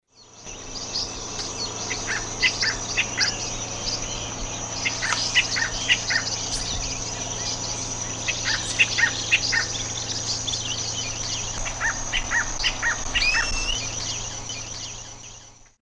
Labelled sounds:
Jet Antbird (Cercomacra nigricans)
- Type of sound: song
- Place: Esmeraldas: S of Atacames, Ecuador
- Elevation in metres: 30